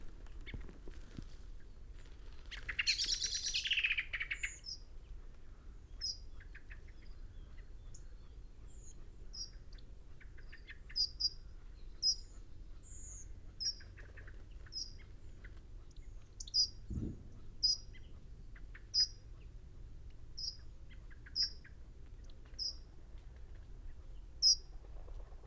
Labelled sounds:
Common Blackbird (Turdus merula)
- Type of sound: alarm call, call
- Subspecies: merula
- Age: adult
- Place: Ryedale District, (near West Lutton)North Yorkshire, England, United Kingdom
- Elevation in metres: 100
- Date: 2019-12-27 08:43